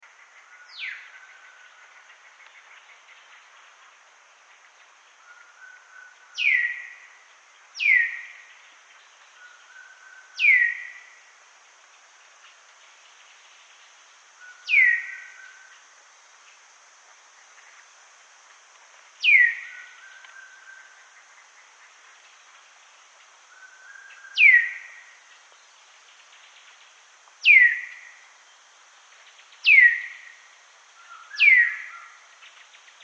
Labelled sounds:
Van Dam's Vanga (Xenopirostris damii)
- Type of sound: call
- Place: Ampijoroa Station, Ankarafonsika NP, Mahajanga Prov., Madagascar
- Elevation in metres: 166
- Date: 2010-11-22 7:11